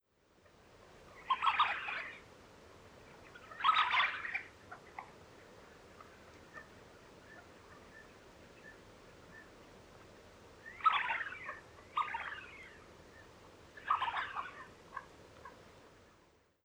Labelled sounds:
Tufted Duck (Aythya fuligula)
- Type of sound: song
- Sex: female, male
- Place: Fårskäret, Nordmaling Municipality, Västerbottens län, Sweden
- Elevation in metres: 0
- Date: 2021-04-24 06:00